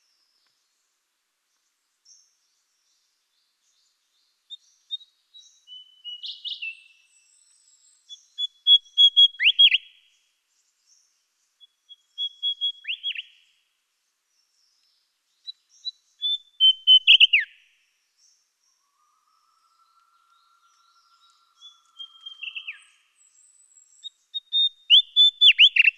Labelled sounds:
Grey-bellied Tesia (Tesia cyaniventer)
- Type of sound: song